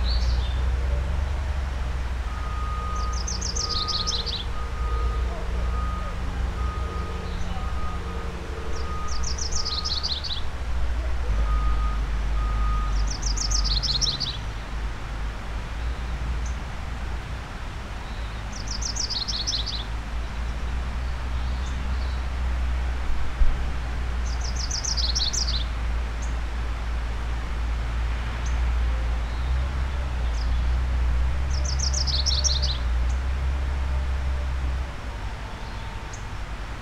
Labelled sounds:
MacGillivray's Warbler (Geothlypis tolmiei)
- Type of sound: song